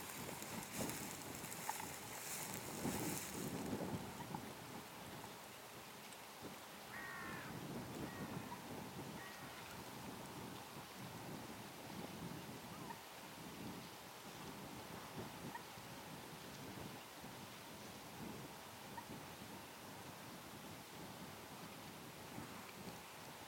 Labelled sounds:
Water Rail (Rallus aquaticus)
- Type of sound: song